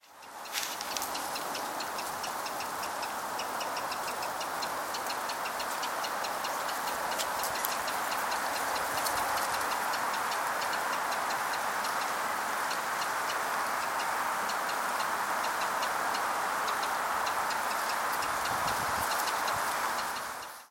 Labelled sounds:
Winter Wren (Troglodytes hiemalis)
- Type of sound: alarm call
- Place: Lincoln, Lancaster County, Nebraska, United States
- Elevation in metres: 360
- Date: 2014-11-11 12:30
- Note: The voice sounds like a winter wren, but the calls aren't doubled. Carolina wren are usually found at this location, so I was uncertain which this was. I was only able to see the bird well enough to get the visual ID to "wren". The same bird was recorded the next day in XC202335 Sony PCM-M10 High-pass filtered in Audacity 3kHz, 6dB